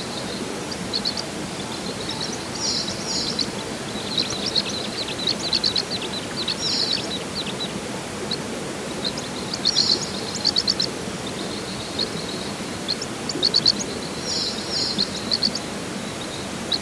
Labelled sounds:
Scale-throated Earthcreeper (Upucerthia dumetaria)
- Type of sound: dawnsong